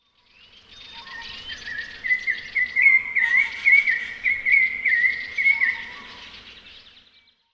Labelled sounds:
Striped Honeyeater (Plectorhyncha lanceolata)
- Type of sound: song
- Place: Capertee River, NSW, Australia
- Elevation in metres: 320
- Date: 2013-11-21 10:00